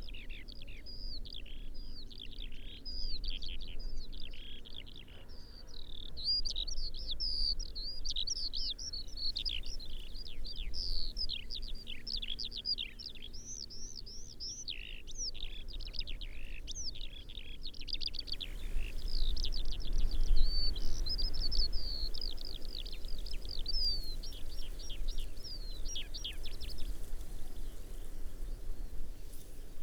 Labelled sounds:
Eurasian Skylark (Alauda arvensis)
- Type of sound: song